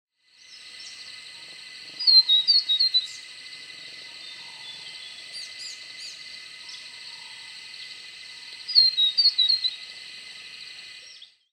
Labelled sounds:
Scarlet Myzomela (Myzomela sanguinolenta)
- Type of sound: song
- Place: Wetherby Rd, Mareeba Shire, Queensland, Australia
- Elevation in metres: 400
- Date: 2020-01-16 09:00